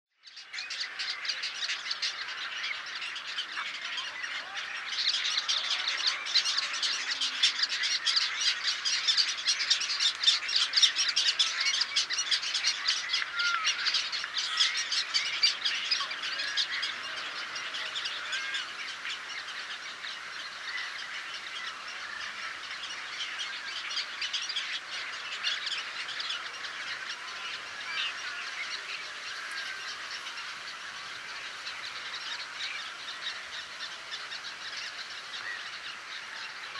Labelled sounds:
Western Cattle Egret (Bubulcus ibis)